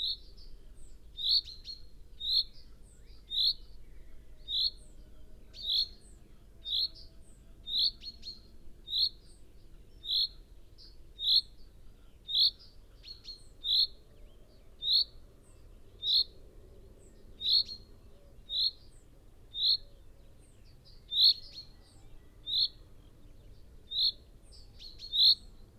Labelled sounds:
Common Chaffinch (Fringilla coelebs)
- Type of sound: call